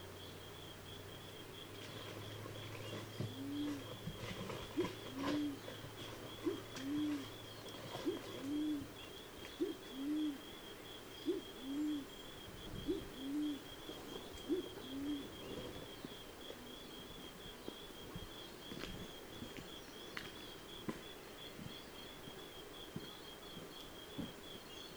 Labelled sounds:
Band-tailed Pigeon (Patagioenas fasciata)
- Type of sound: song